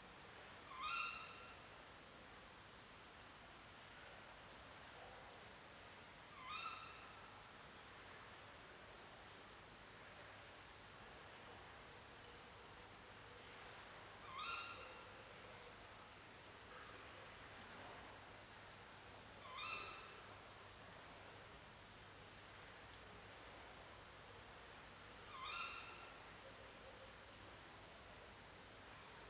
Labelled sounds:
Tawny Owl (Strix aluco)